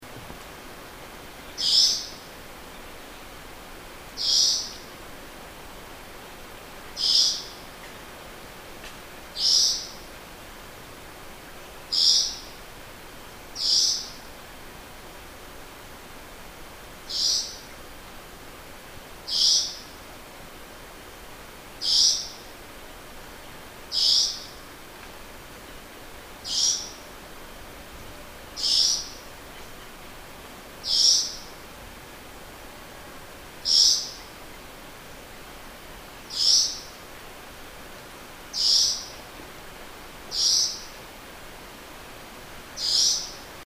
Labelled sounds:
White-crowned Forktail (Enicurus leschenaulti)
- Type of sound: call
- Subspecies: indicus
- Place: Yay Aye Forest Reserve, near Kalau, Myanmar
- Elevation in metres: 1425
- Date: 2011-01-21 08:05